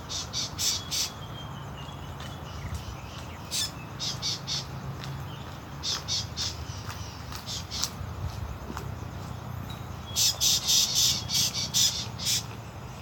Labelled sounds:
Brown Honeyeater (Lichmera indistincta)
- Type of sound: dawn song